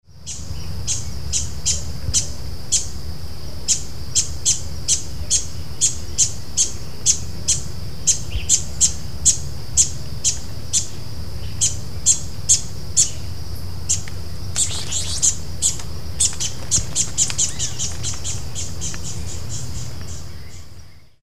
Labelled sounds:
Golden-crowned Warbler (Basileuterus culicivorus)
- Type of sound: call
- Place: Distrito de Dirceu, ca 14 km de Marília, SP, Brazil
- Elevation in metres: 14
- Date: 2007-07-22 09:00